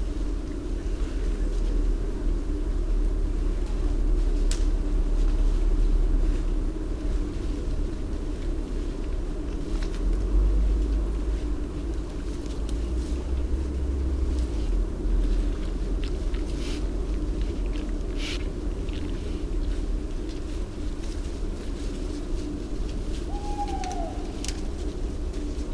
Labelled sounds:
Tawny Owl (Strix aluco)
- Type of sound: song